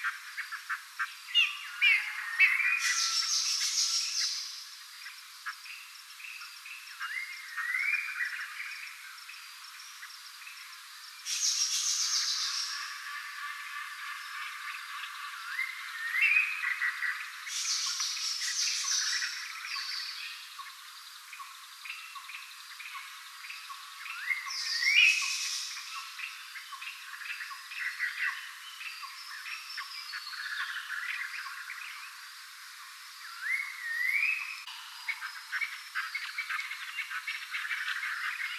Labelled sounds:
Tanzanian Illadopsis (Illadopsis distans)
- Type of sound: song